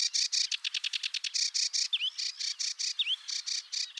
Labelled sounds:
Sedge Warbler (Acrocephalus schoenobaenus)
- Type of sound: song
- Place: Gedser, Kroghage, Denmark
- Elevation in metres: 2
- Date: 2010-06-06 07:20
- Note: Filtering option 'high pass' used in Audacity